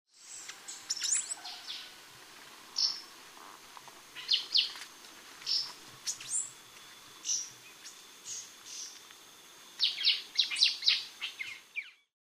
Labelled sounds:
Yellow-green Grosbeak (Caryothraustes canadensis)
- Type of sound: call
- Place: Sabanitas, Inirida, Guainia, Colombia
- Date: 2021-11-23 09:00